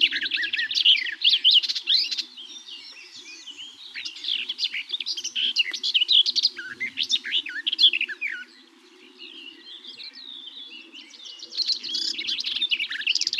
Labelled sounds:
Garden Warbler (Sylvia borin)
- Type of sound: song